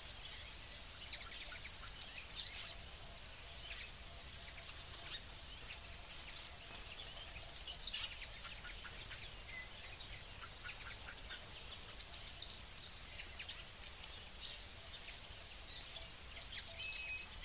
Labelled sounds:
Common Linnet (Linaria cannabina)